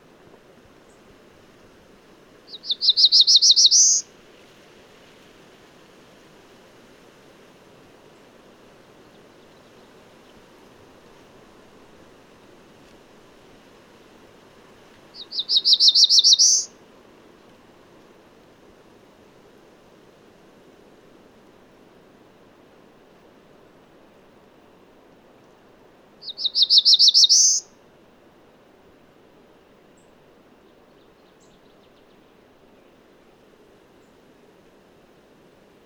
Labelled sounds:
Black-throated Blue Warbler (Setophaga caerulescens)
- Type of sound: song